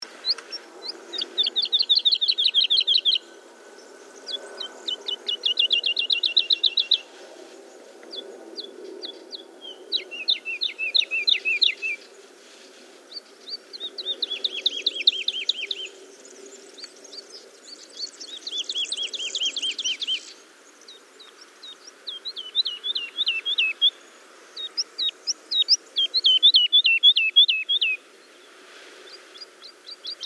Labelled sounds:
Woodlark (Lullula arborea)
- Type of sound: song
- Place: Coll de Mònecs_Ullde molins, Spain
- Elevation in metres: 700
- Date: 2012-04-08 08:30